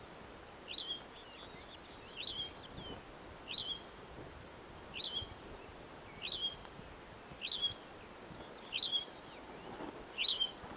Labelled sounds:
Tawny Pipit (Anthus campestris)
- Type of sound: song
- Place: La Salle-les-Alpes, Hautes-Alpes, Provence-Alpes-Côte d'Azur, France
- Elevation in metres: 2300
- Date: 2019-06-26 08:00